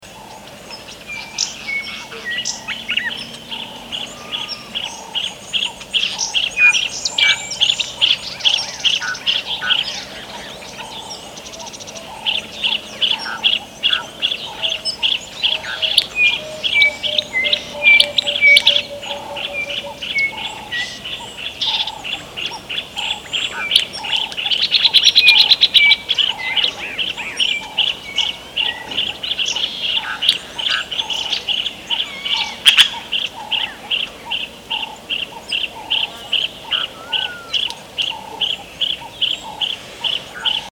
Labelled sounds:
Yellow-breasted Apalis (Apalis flavida)
- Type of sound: call
- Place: Hoedspruit, South Africa
- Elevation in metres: 550
- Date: 2020-04-20 08:00